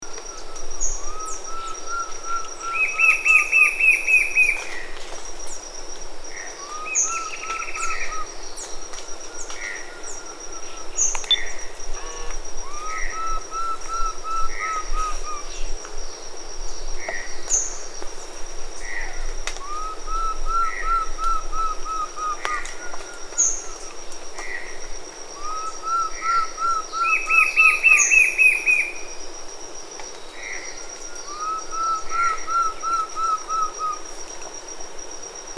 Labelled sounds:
Plumbeous Antvireo (Dysithamnus plumbeus)
- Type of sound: song
- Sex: male
- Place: Itapebi, Bahia, Brazil
- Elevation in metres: 420
- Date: 2014-08-25 09:00